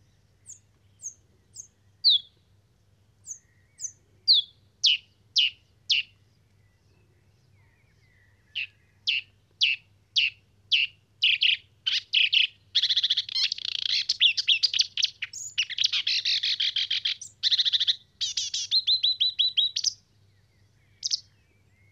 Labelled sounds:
Marsh Warbler (Acrocephalus palustris)
- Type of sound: song